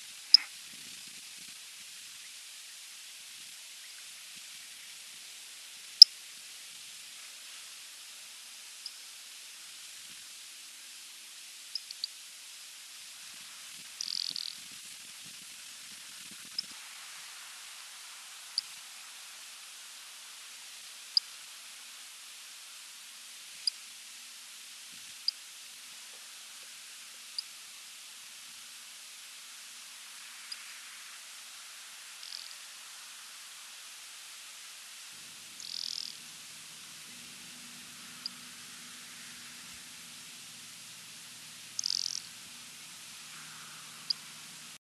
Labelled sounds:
Sickle-winged Nightjar (Eleothreptus anomalus)